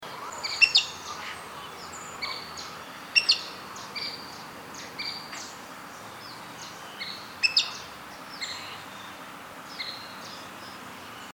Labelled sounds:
Fiery-billed Aracari (Pteroglossus frantzii)
- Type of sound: call
- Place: Universidad Nacional, San Isidro de El General, San José, Costa Rica
- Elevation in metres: 750
- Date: 2019-02-14